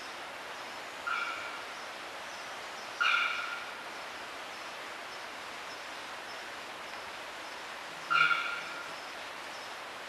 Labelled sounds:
Bearded Bellbird (Procnias averano)